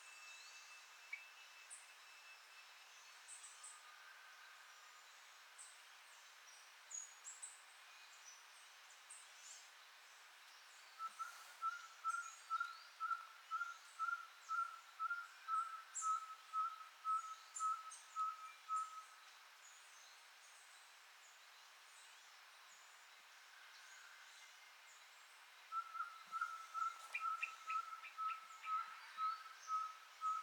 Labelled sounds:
Subtropical Pygmy Owl (Glaucidium parkeri)
- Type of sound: song